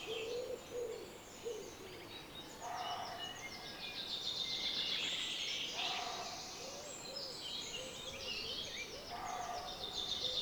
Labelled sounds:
Stock Dove (Columba oenas)
- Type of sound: song